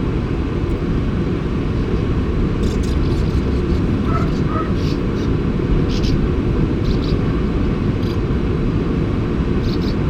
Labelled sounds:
Sand Martin (Riparia riparia)